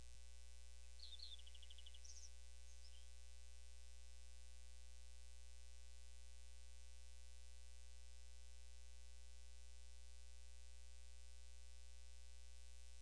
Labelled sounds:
Lincoln's Sparrow (Melospiza lincolnii)
- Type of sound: song
- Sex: male
- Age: adult
- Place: Peace River B (near Charlie Lake), Peace River, British Columbia, Canada
- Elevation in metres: 650
- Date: 1986-07-06 11:30